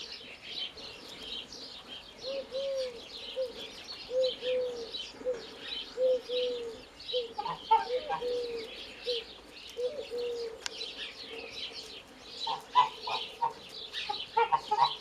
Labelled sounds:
Eurasian Collared Dove (Streptopelia decaocto)
- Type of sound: song
- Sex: male
- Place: Toky, Pidvolochys'kyi district, Ternopil's'ka oblast, Ukraine
- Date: 2016-03-28 18:39
- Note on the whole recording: coos on an electric pole, then takes off